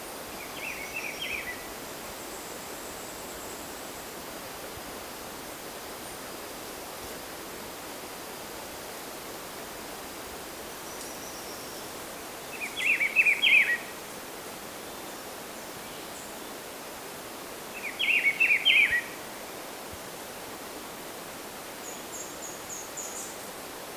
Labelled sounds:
Rufous-browed Peppershrike (Cyclarhis gujanensis)
- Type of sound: song